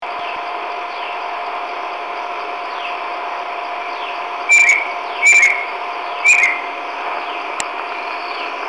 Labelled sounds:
Lesser Necklaced Laughingthrush (Garrulax monileger)
- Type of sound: song
- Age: adult
- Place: Kyaukpadaung (near Popa), Myingyan, Mandalay Region, Myanmar
- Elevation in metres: 850
- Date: 2007-03-30 13:30